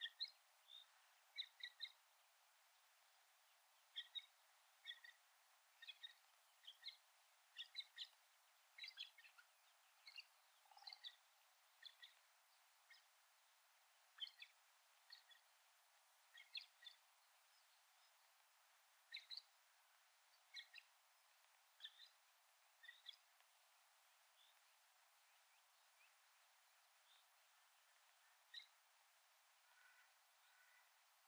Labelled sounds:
Great Grey Shrike (Lanius excubitor)
- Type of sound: song